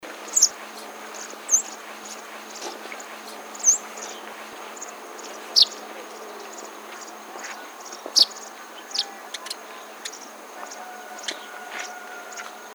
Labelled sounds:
Russet Sparrow (Passer cinnamomeus)
- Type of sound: call
- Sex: male
- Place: nr Qinghuazhen, Shangrao, Jiangxi, China
- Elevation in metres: 120
- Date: 2014-05-15 16:00